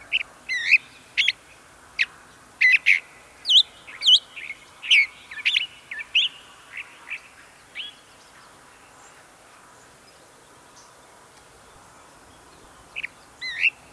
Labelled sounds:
California Thrasher (Toxostoma redivivum)
- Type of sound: song